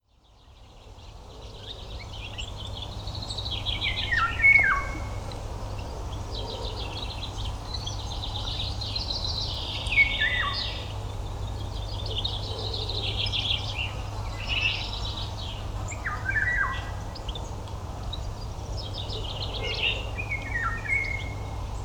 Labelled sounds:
Eurasian Golden Oriole (Oriolus oriolus)
- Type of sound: song
- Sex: male
- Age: adult
- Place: Cassano All’Ionio, Province of Cosenza, Calabria, Italy
- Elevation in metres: 10
- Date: 2022-05-18 11:04